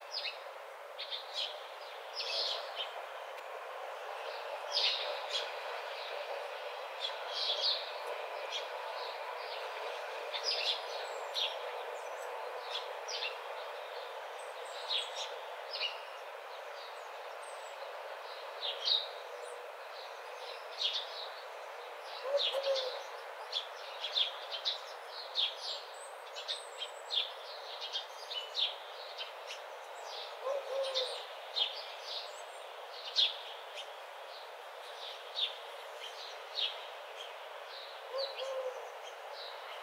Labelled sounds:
House Sparrow (Passer domesticus)
- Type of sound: call, song
- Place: Augsburg, Vogelmauer 13, Germany
- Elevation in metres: 480
- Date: 2015-03-24
- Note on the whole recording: at my home - in back-yard